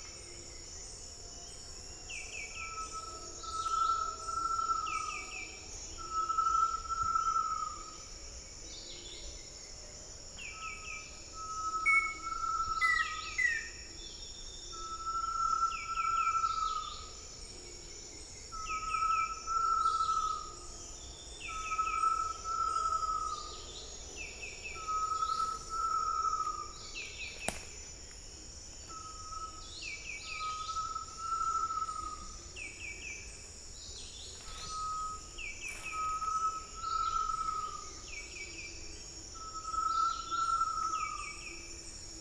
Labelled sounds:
Great Tinamou (Tinamus major)
- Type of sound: song